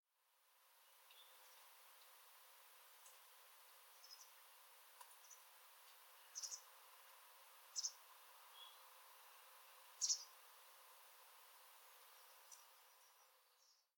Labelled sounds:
White Wagtail (Motacilla alba)
- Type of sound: flight call
- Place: Gurranabraher, Cork City, County Cork, Ireland
- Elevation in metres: 70
- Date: 2020-04-18 06:41
- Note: Calls from a flyover early in the morning. While the local breeding birds are yarrelli, by mid April there is a chance of nominate alba on migration to, for example, Iceland, so it is probably safest to leave unseen or distant birds unassigned to taxon. Notch filter, amplification and high pass filter (below 500Hz) applied in Audacity, spacing between calls left untouched